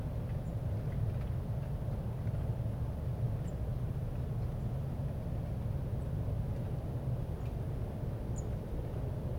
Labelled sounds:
Song Thrush (Turdus philomelos)
- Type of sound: nocturnal flight call
- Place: Bodegraven, Bodegraven-Reeuwijk, Zuid-Holland, Netherlands
- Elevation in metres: 0
- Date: 2021-10-08 3:52